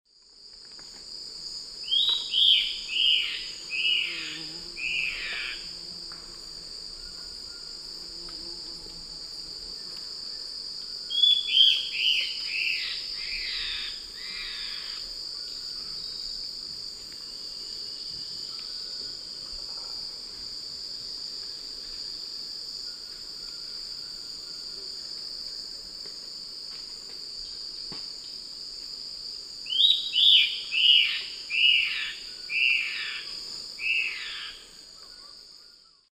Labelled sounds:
Reddish-winged Bare-eye (Phlegopsis erythroptera)
- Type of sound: song
- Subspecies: erythroptera
- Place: Sucumbíos: 'La Selva Jungle Lodge', n bank Río Napo, Ecuador
- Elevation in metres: 220